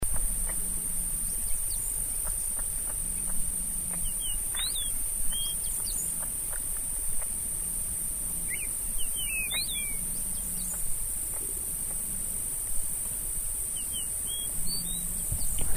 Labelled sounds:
Azure Gallinule (Porphyrio flavirostris)
- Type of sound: call
- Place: Estancia La Clarita, Ruta 40 entre 41 y 42, Galarza, Corrientes, Argentina
- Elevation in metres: 50
- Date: 2011-11-29